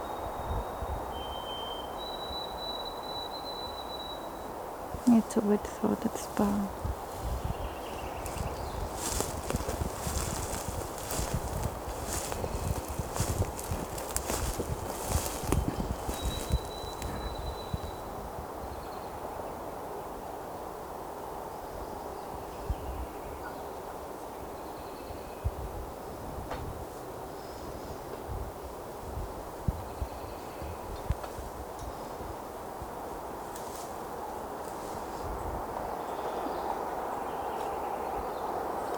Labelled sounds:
White-throated Sparrow (Zonotrichia albicollis)